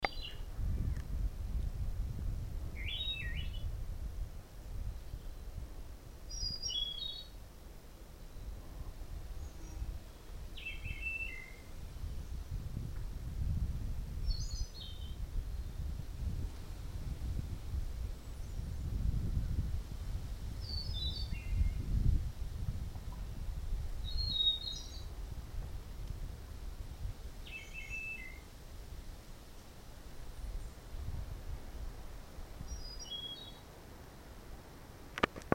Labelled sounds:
Ruddy-capped Nightingale-Thrush (Catharus frantzii)
- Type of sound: song
- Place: Montaña de Izopo, Francisco Morazán, Honduras
- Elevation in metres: 1600
- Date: 2015-08-20 15:30